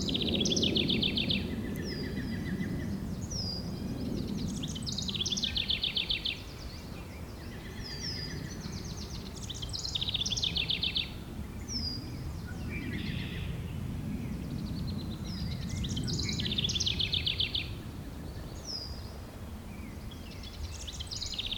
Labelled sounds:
House Wren (Troglodytes aedon)
- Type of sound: song